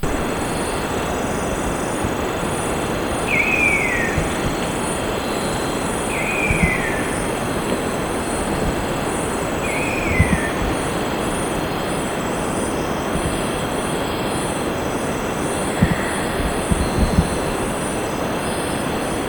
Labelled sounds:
Great Eared Nightjar (Lyncornis macrotis)
- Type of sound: song
- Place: Lore Lindu National Park, Sulawesi, Indonesia
- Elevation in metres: 1900
- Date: 1997-08-11
- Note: High-frequency filtered